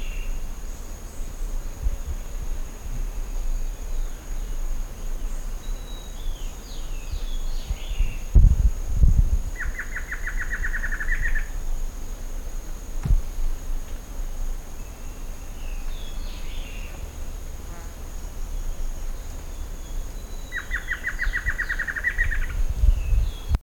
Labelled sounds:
Chapman's Antshrike (Thamnophilus zarumae)
- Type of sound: song